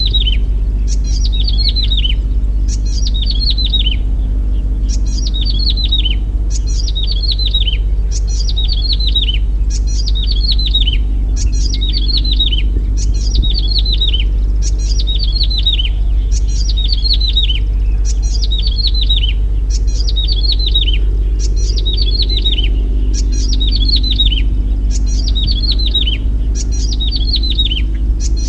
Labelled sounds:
Yellow-bellied Prinia (Prinia flaviventris)
- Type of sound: song
- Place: 高美溼地, Taiwan
- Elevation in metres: 0
- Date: 2023-04-15 06:24